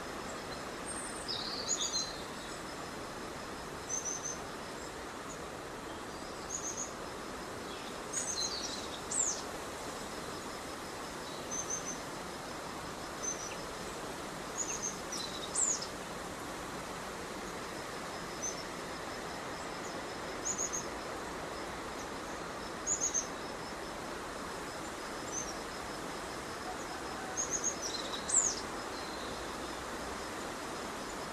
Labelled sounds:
European Crested Tit (Lophophanes cristatus)
- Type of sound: begging call